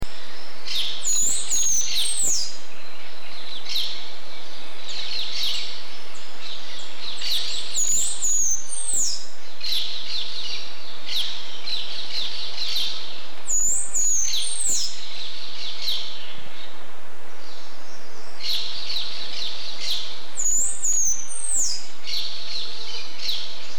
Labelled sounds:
Half-collared Sparrow (Arremon semitorquatus)
- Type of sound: song
- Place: Reserva Ecológica de Guapiaçu, RJ, Brazil
- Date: 2006-09-12 13:15